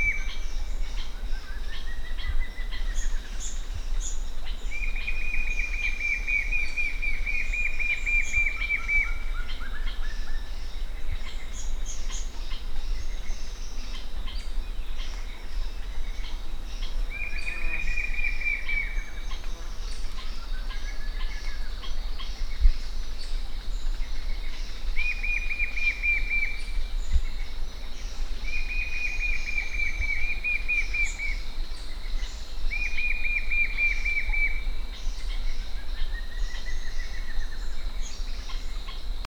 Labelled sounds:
White-shouldered Fire-eye (Pyriglena leucoptera)
- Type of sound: song